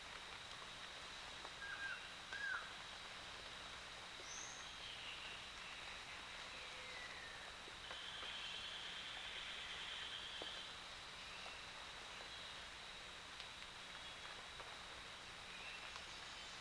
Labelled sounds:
Collared Trogon (Trogon collaris)
- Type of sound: song
- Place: Bremen-Cuchillas, Vereda Cruces, Filandia, Quindío, Colombia
- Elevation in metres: 1890
- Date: 2009-04-08 06:40